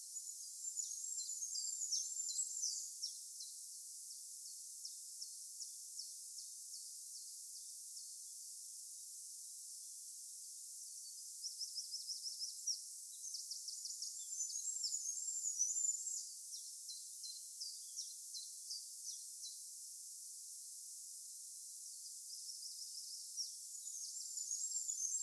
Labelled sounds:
Goldcrest (Regulus regulus)
- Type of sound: song